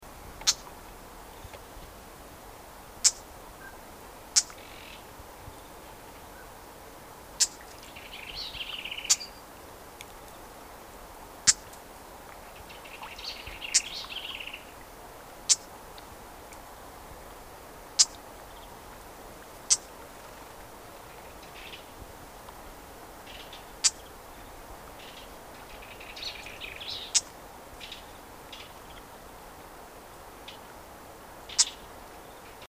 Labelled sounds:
Wren-like Rushbird (Phleocryptes melanops)
- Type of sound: call
- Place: Coya Sur, Chile
- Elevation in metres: 1200
- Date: 2010-12-16 06:30